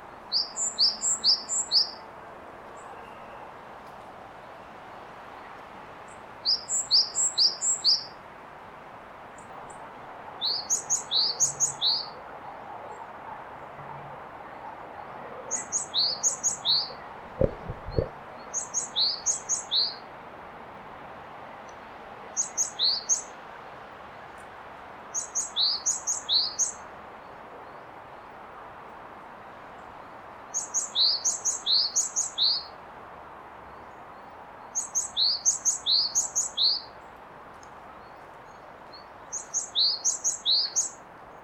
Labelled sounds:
Japanese Tit (Parus minor)
- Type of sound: song
- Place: Yatsu Tidal Flat, Japan
- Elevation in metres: 10
- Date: 2019-04-05 10:00